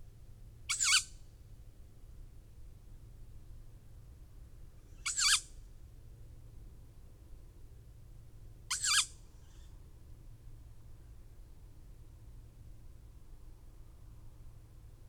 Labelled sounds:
Tawny Owl (Strix aluco)
- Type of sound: call